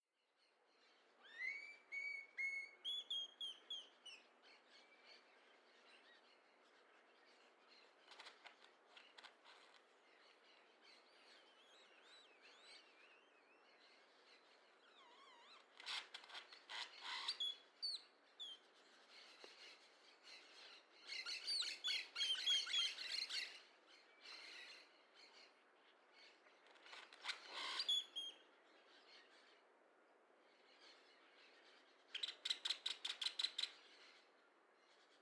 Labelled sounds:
Great-tailed Grackle (Quiscalus mexicanus)
- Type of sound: song
- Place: Santa Ana, Provincia de San José (United World College Costa Rica), Costa Rica
- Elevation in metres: 900
- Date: 2016-10-10 14:00
- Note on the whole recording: Adult male calling from the top of a Cojoba tree, at the beginning of a light rain storm. Clip was edited for quality using Audacity 2.1.2. (High-pass @ 350kHz, Norm. to -24dB, Noise Reduction) Longer, unedited .wav file available upon request (about 10min)